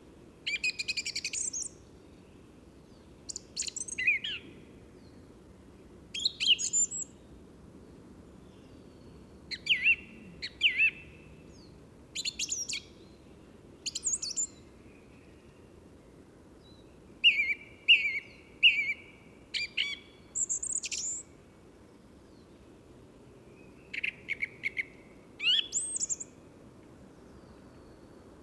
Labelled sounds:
Song Thrush (Turdus philomelos)
- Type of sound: song